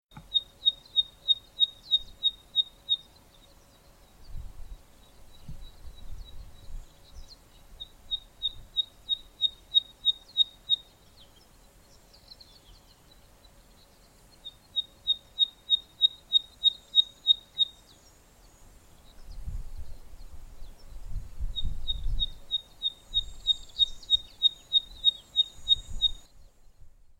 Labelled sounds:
Neddicky (Cisticola fulvicapilla)
- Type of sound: call
- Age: adult
- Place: Mount Zebra NP (near Mount Zebra National Park), Stormberg District, Eastern Cape, South Africa
- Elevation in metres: 1200
- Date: 2021-01-30 10:00
- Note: Neddicky seen doing the 'bicycle pump' call from the top of a bush in the early morning in mid summer